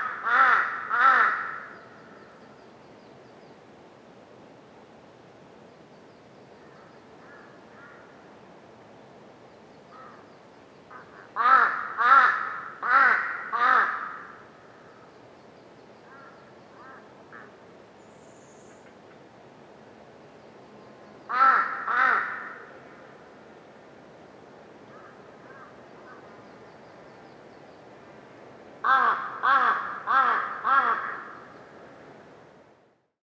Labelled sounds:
Large-billed Crow (Corvus macrorhynchos)
- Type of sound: call